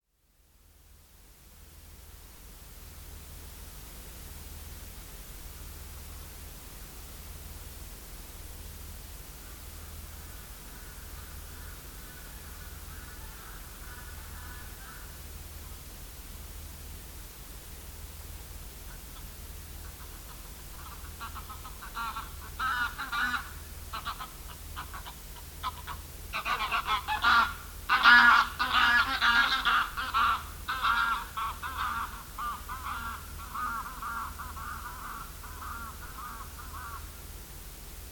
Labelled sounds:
Greylag Goose (Anser anser)
- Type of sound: nocturnal flight call
- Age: adult
- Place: Rùm, Highland Council, Scotland, United Kingdom
- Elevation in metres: 10
- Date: 2024-04-21 03:01